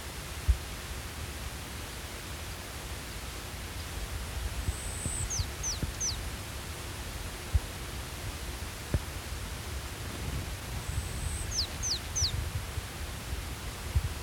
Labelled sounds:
Ash-breasted Sierra Finch (Geospizopsis plebejus)
- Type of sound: song